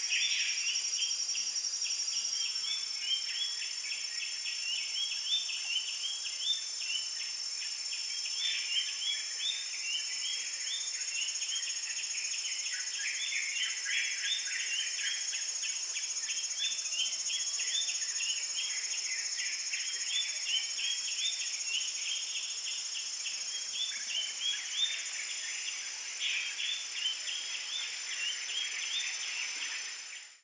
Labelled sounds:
White-starred Robin (Pogonocichla stellata)
- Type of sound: song